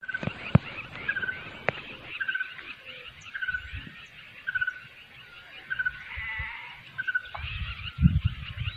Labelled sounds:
Red-fronted Tinkerbird (Pogoniulus pusillus)
- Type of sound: song
- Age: adult
- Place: Mandegee farm, oloitoktok, Kenya
- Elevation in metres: 1500
- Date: 2021-07-04 17:27